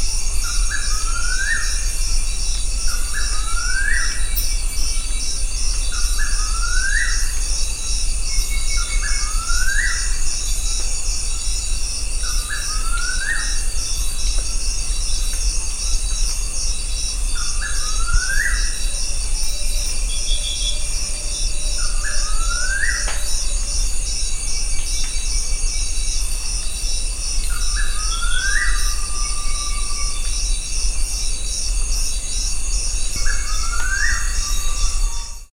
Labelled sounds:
Silky-tailed Nightjar (Antrostomus sericocaudatus)
- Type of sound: song